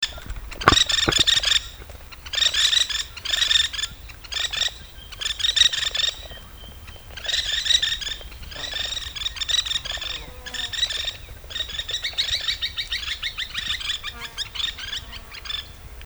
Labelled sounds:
African Grey Woodpecker (Dendropicos goertae)
- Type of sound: Call
- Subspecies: goertae
- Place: Ziwa Rhino Sanctuary, Uganda
- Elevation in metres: 1025
- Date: 2012-03-05
- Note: Calls of an excited pair perched then in flight